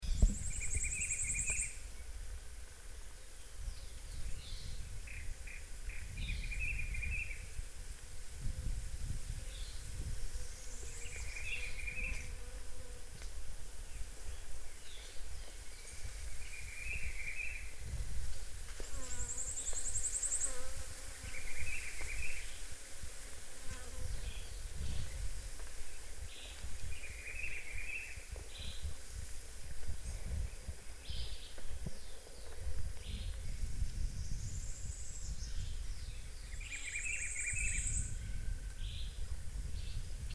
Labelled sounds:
Fawn-breasted Tanager (Pipraeidea melanonota)
- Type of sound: song
- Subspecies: melanonota
- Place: Forestal Belga (Cruce Caballero), San Pedro, Misiones, Argentina
- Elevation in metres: 420
- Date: 2019-10-15 10:00
- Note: BLL526-21 "AVES ARGENTINAS/AOP Inventario Fauna"